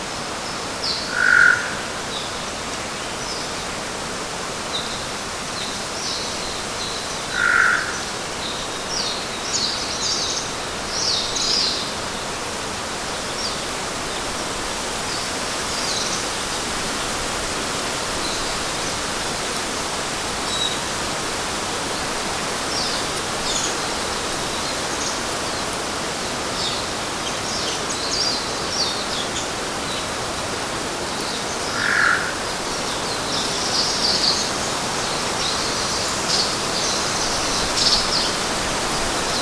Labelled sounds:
Omao (Myadestes obscurus)
- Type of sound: alarm call
- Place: Volcano, Hawaii County, Hawaii, United States
- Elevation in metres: 1300
- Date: 2017-08-13 09:18
- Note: The Unknown is the Nightinggale (Luscinia luscinia) like low-pitched grating call. I think the higher pitched calls come from Japanese white eye (Zosterops japonicus) Sony PCM-M10 internal microphones with Reinhardt windscreen